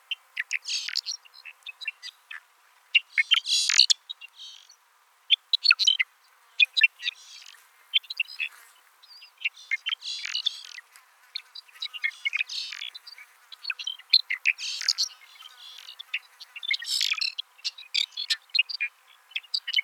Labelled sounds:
Brown Songlark (Cincloramphus cruralis)
- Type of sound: song